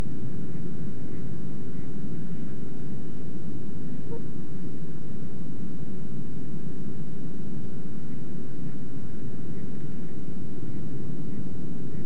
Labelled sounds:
Mallard (Anas platyrhynchos)
- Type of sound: nocturnal flight call
- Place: Tacumshane, Wexford, County Wexford, Ireland
- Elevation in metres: 0
- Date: 2022-03-15 03:00